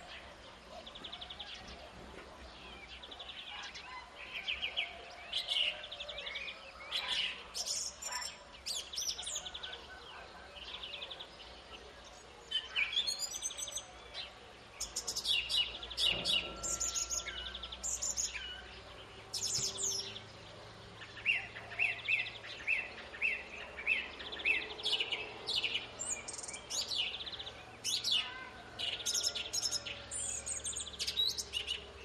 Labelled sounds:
Song Thrush (Turdus philomelos)
- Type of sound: song